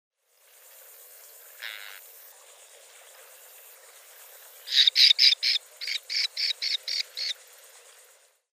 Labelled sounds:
Forster's Tern (Sterna forsteri)
- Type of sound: call
- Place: Biolab Road, Canaveral National Seashore, Brevard County, Florida, United States
- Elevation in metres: 0
- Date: 2013-08-06 11:21
- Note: possibly a juvenile